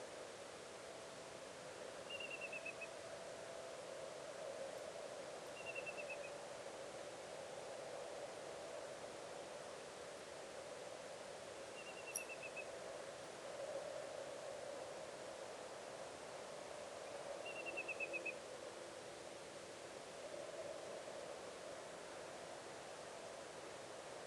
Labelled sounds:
Eurasian Whimbrel (Numenius phaeopus)
- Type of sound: nocturnal flight call
- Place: Panazol, Haute-Vienne, Nouvelle-Aquitaine, France
- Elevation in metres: 300
- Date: 2020-04-23 02:57